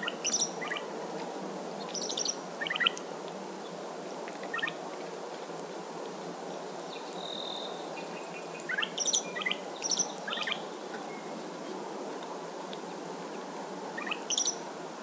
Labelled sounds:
Northern Shrike (Lanius borealis)